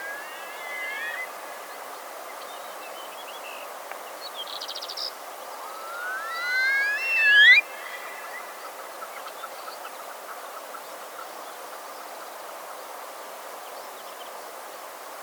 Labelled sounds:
Altai Snowcock (Tetraogallus altaicus)